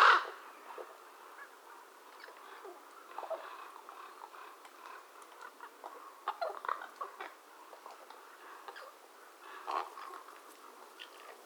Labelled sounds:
Northern Raven (Corvus corax)